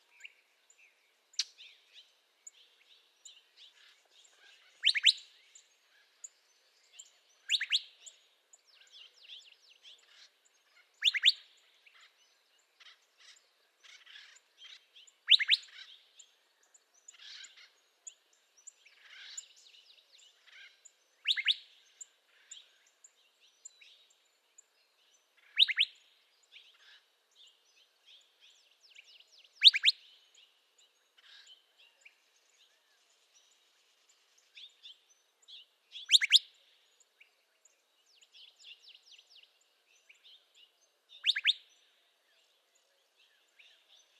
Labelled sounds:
Curve-billed Thrasher (Toxostoma curvirostre)
- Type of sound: call